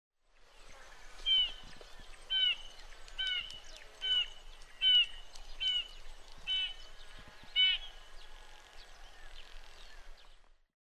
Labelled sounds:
Spot-flanked Barbet (Tricholaema lacrymosa)
- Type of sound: call
- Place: Pian Upe National Park, Uganda
- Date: 2022-06-14 09:00